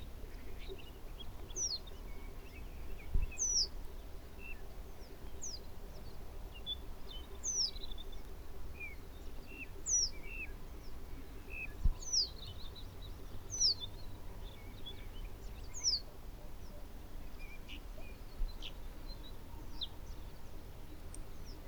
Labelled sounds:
Common Reed Bunting (Emberiza schoeniclus)
- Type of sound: call